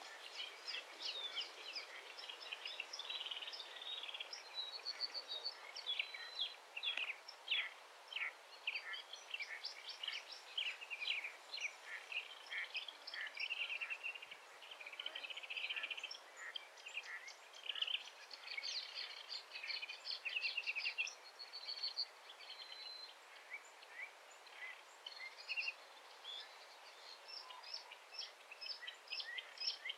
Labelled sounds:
Marsh Warbler (Acrocephalus palustris)
- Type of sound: song